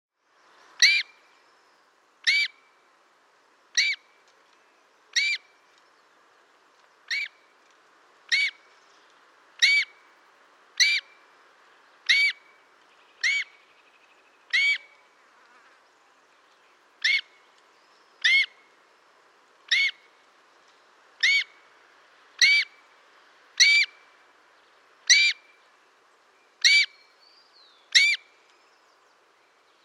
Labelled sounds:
Spot-winged Falconet (Spiziapteryx circumcincta)
- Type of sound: call
- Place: North-east of Taco Pozo, Chaco, Argentina
- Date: 2013-10-23 09:00